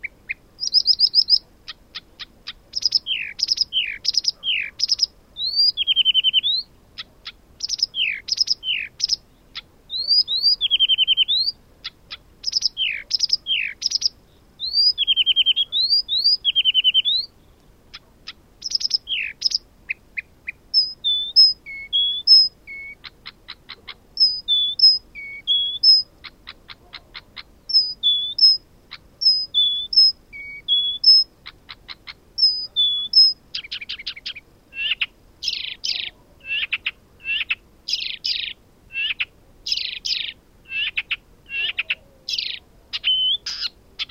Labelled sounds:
Blyth's Reed Warbler (Acrocephalus dumetorum)
- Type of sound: song